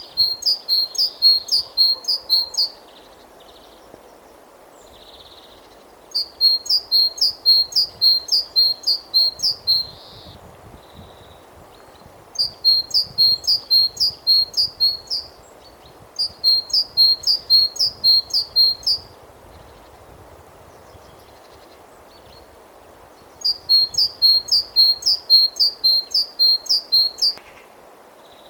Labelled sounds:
Great Tit (Parus major)
- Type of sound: song
- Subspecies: major
- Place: Kuligow, Mazowieckie region, Poland
- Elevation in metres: 60
- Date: 2009-03-21
- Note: two-note song